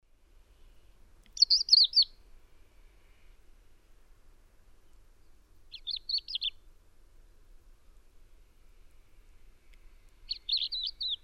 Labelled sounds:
Crested Lark (Galerida cristata)
- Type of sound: song
- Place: Schipgatduinen, Koksijde, Belgium
- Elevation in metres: 10
- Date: 2021-03-02 10:30